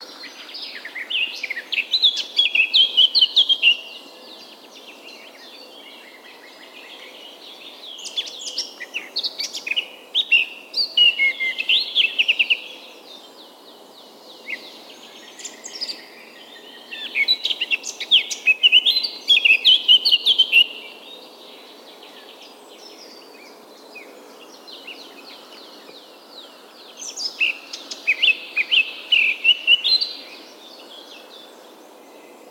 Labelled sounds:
Eurasian Blackcap (Sylvia atricapilla)
- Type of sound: song
- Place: Siebentischwald, Augsburg, Bavarian Swabia, Bavaria, Germany
- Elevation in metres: 500
- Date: 2014-05-31 08:00